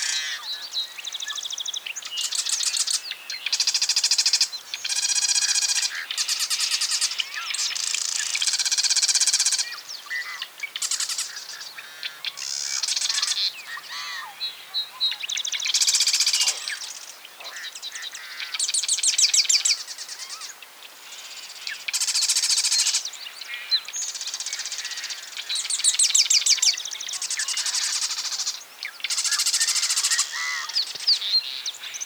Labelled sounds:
Marsh Wren (Cistothorus palustris)
- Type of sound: song